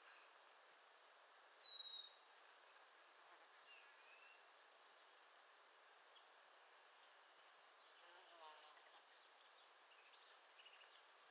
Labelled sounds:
Eared Quetzal (Euptilotis neoxenus)